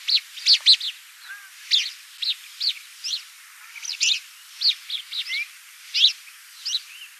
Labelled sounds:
Richard's Pipit (Anthus richardi)
- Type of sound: call
- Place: Mongolia Erkhee Nuur, Mongolia
- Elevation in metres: 834
- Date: 2010-07-31 17:00